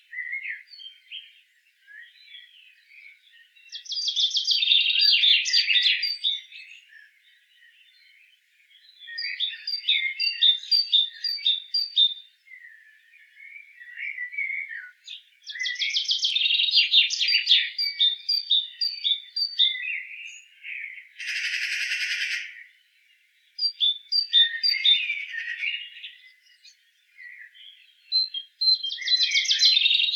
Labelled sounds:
Great Tit (Parus major)
- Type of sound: song